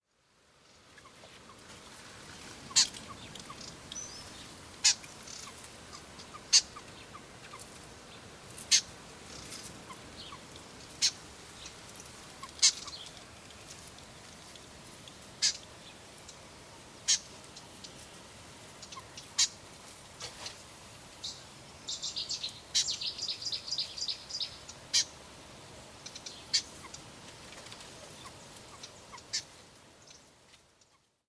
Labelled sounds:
Sedge Warbler (Acrocephalus schoenobaenus)
- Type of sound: call
- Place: Sentina Natural Regional Reserve, San Benedetto del Tronto, AP, Italy
- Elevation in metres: 0
- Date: 2018-04-16 14:00
- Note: Odd call, never heard such a call from sedge, but the bird was very close and no doubt it was a sedge. Among reeds of a little pond, there were at least other 4 sedges in the close surroundings